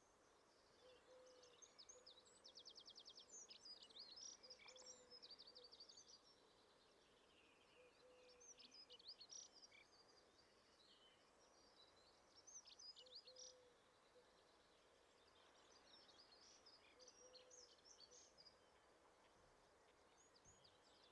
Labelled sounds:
Song Thrush (Turdus philomelos)